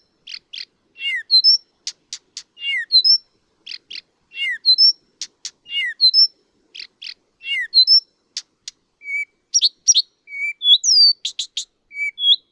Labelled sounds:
Blyth's Reed Warbler (Acrocephalus dumetorum)
- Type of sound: song